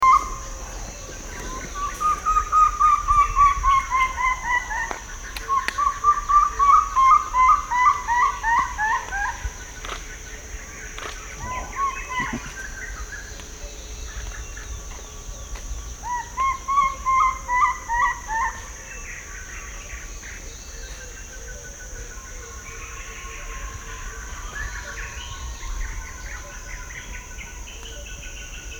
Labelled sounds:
Red-billed Dwarf Hornbill (Lophoceros camurus)
- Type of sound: song
- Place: Semuliki Forest NP, Uganda
- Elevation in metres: 600
- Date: 2009-08-04 07:45